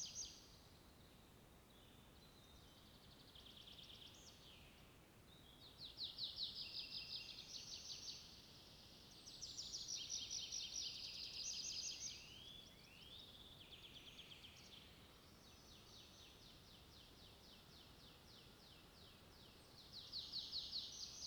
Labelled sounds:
Tree Pipit (Anthus trivialis)
- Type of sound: song